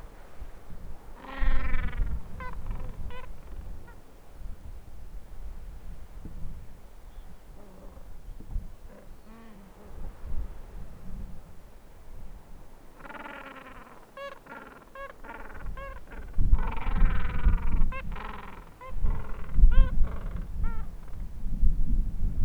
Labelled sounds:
Gentoo Penguin (Pygoscelis papua)
- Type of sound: song
- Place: Yorke Point, East Falkland, United Kingdom
- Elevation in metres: 0
- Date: 2020-12-03 09:00